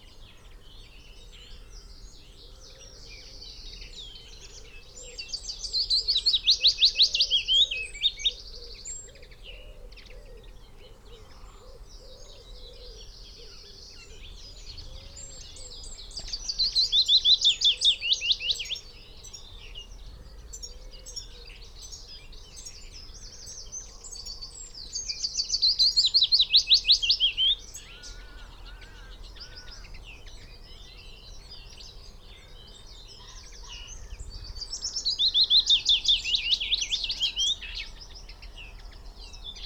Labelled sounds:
Willow Warbler (Phylloscopus trochilus)
- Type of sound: song